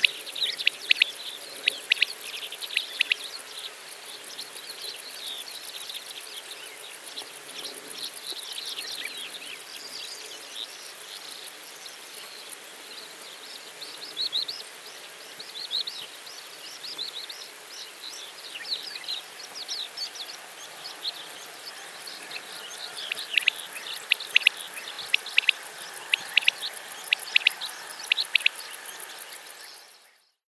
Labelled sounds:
Common Quail (Coturnix coturnix)
- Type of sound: song